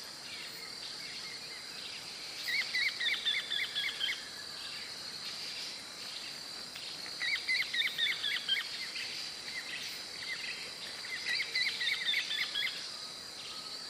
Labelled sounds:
Rusty-backed Spinetail (Cranioleuca vulpina)
- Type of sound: call